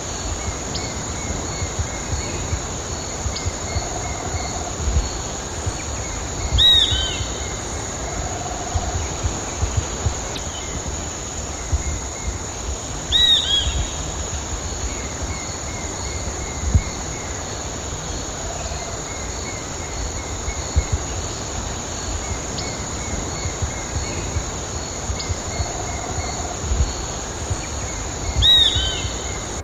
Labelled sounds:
Crimson-winged Woodpecker (Picus puniceus)